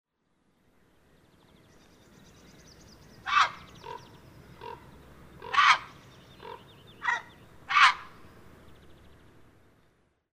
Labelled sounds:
Grey Heron (Ardea cinerea)
- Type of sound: call
- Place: Objezierze, Wielkopolskie Voivodeship, Poland
- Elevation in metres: 60
- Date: 2015-04-11 10:00
- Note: habitat: agricultural landscape, trees near fish ponds behaviour: birds sitting on trees